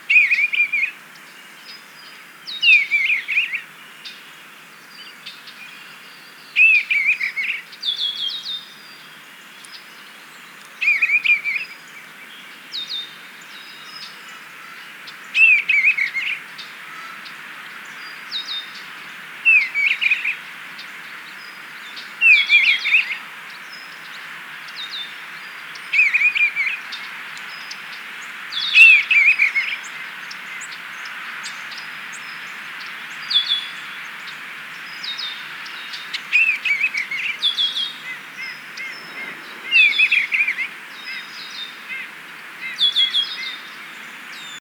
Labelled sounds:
Eastern Bluebird (Sialia sialis)
- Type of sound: song